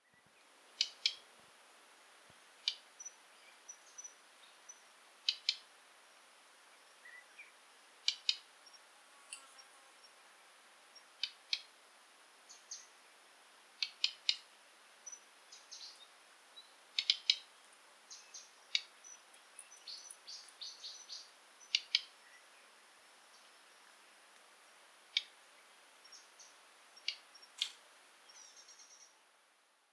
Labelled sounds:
Siberian Blue Robin (Larvivora cyane)
- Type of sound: call
- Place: Green Climbers Home, Thakhek, Khammouane, Laos
- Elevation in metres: 220
- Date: 2022-02-25 09:50